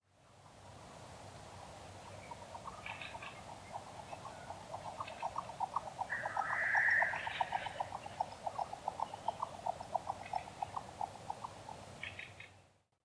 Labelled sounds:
Jack Snipe (Lymnocryptes minimus)
- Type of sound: song
- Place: Skärjavan, Rönnholm, Nordmaling Municipality, Västerbottens län, Sweden
- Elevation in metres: 10
- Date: 2020-05-06 03:00